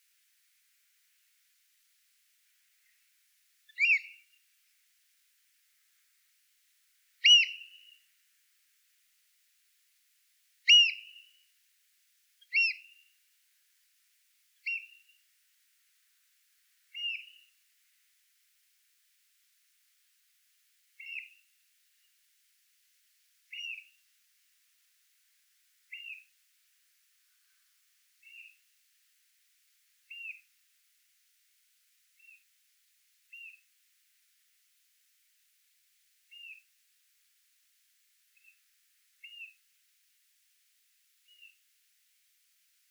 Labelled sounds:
Eurasian Oystercatcher (Haematopus ostralegus)
- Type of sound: flight call, nocturnal flight call
- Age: adult
- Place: Ribble Valley District (near Mellor), Lancashire, England, United Kingdom
- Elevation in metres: 190
- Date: 2024-03-07 00:20
- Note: high-pass filtered and noise reduced